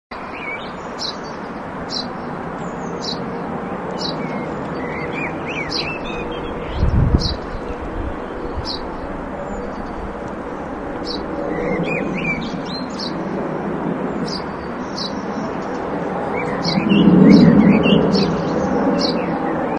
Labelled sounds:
Common Blackbird (Turdus merula)
- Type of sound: song
- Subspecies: merula
- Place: Kastrup, Tårnby Municipality, Capital Region of Denmark, Denmark
- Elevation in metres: 10
- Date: 2015-06-27 10:00